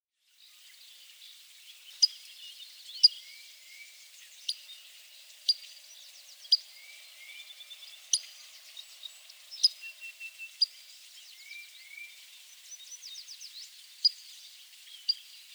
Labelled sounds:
Solitary Sandpiper (Tringa solitaria)
- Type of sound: call
- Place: Springfield Nature Area, Vermont, United States
- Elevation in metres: 160
- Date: 2012-05-13 08:59